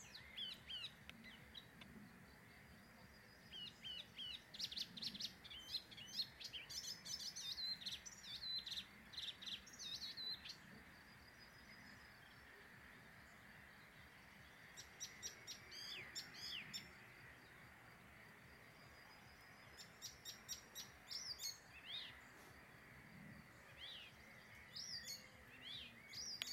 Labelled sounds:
Marsh Warbler (Acrocephalus palustris)
- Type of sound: song
- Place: Gmina Dobra (near Miłkowice), Turek County, Greater Poland Voivodeship, Poland
- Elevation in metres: 110
- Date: 2022-06-04 18:00
- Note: Tascam DR-05X